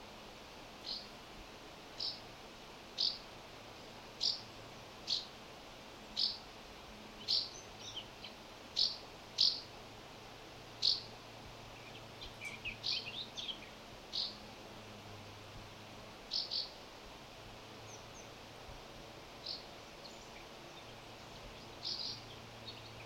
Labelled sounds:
Common House Martin (Delichon urbicum)
- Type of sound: flight call
- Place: Saint-Chély-d'Aubrac, Aveyron, Occitanie, France
- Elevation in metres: 800
- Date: 2018-08-13 11:30